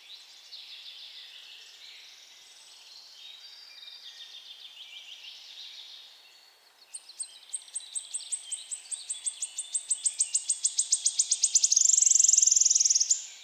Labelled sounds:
Wood Warbler (Phylloscopus sibilatrix)
- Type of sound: song